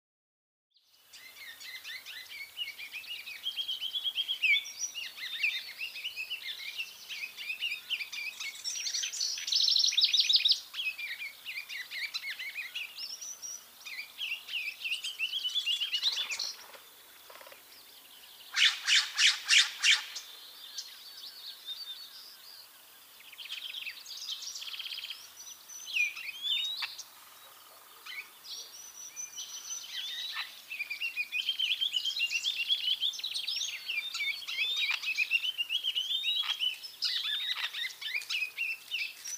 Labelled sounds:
Ruby-crowned Kinglet (Corthylio calendula)
- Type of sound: song
- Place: Hollenbeck Canyon Trail, Jamul, San Diego County, California, United States
- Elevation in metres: 240
- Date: 2012-03-24 08:38